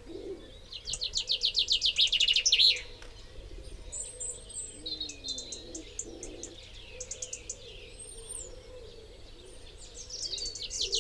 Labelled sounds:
Common Chaffinch (Fringilla coelebs)
- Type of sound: song